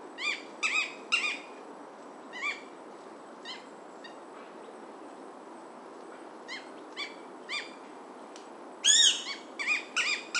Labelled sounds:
Banded Woodpecker (Chrysophlegma miniaceum)
- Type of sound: call